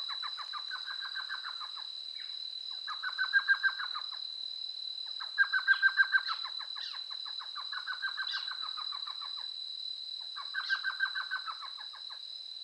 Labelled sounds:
Elf Owl (Micrathene whitneyi)